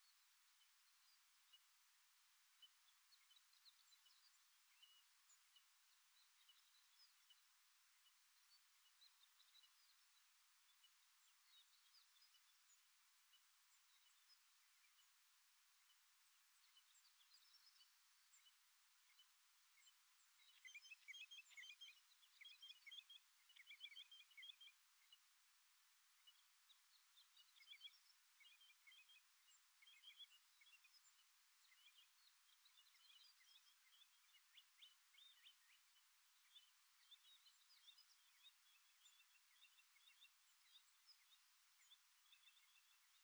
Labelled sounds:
American Golden Plover (Pluvialis dominica)